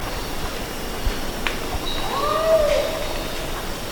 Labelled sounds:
Long-tailed Potoo (Nyctibius aethereus)
- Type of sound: call
- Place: Pantiacolla, Peru
- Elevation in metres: 440
- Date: 2014-08-19 05:30
- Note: Calling from terra firme